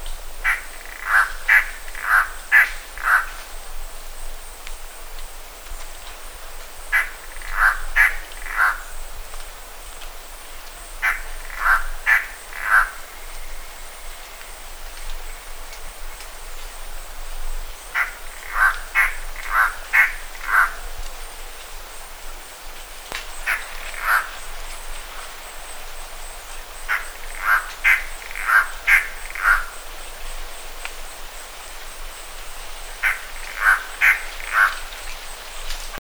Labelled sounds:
Grey Antbird (Cercomacra cinerascens)
- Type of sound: song